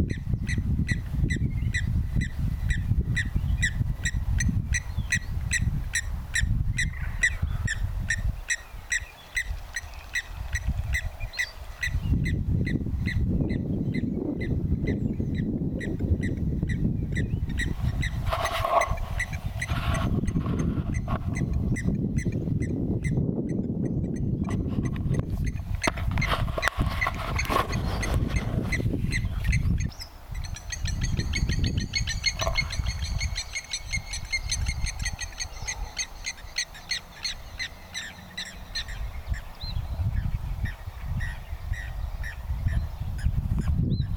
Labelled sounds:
Blacksmith Lapwing (Vanellus armatus)
- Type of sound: call